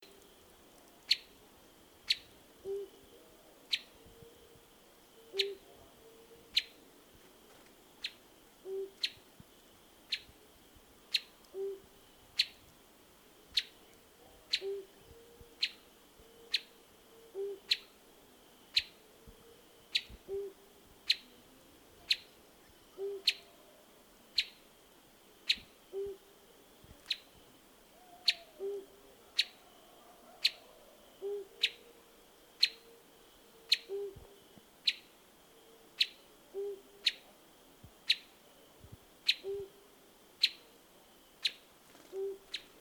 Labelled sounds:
Hepatic Tanager (Piranga hepatica)
- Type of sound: call
- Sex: male
- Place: Prescott National Forest (near Prescott), Yavapai, Arizona, United States
- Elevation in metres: 1900
- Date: 2013-05-11 19:30
- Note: Bird was vocalizing at dusk from a Ponderosa Pine